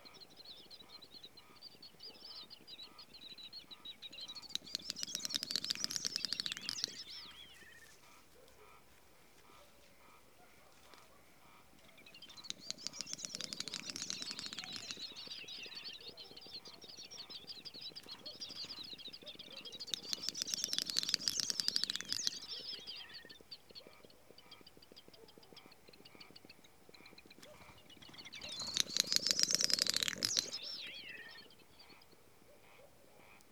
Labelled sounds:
Great Snipe (Gallinago media)